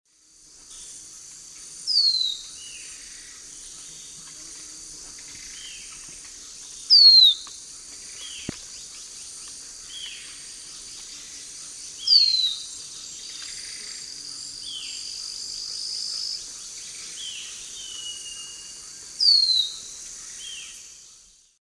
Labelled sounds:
White-plumed Antbird (Pithys albifrons)
- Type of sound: song
- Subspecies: peruvianus
- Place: Sucumbíos: 'Sacha Lodge', n bank Río Napo, Ecuador
- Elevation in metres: 220